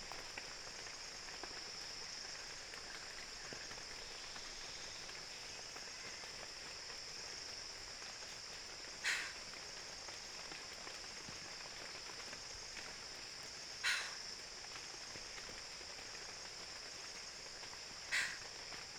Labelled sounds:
Wilson's Bird-of-paradise (Diphyllodes respublica)
- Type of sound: song